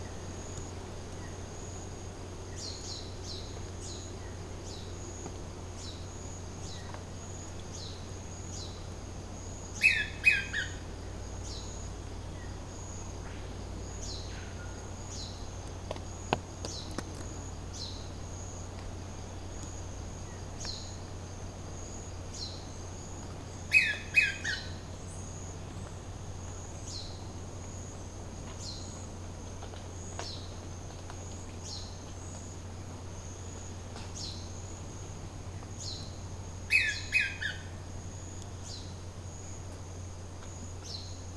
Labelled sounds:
Brownish Twistwing (Cnipodectes subbrunneus)